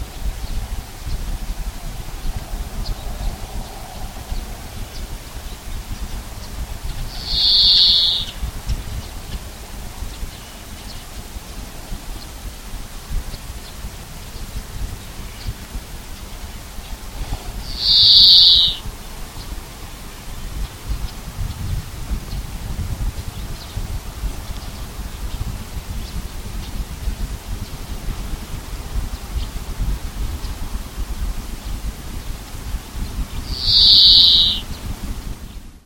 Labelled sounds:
European Greenfinch (Chloris chloris)
- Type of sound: call